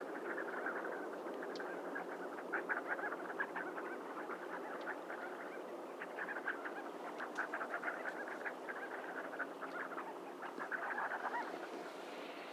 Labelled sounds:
Crowned Sandgrouse (Pterocles coronatus)
- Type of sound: call
- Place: Bou Moussi, Tata Province, Souss-Massa, Morocco
- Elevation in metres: 500
- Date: 2024-03-06 11:00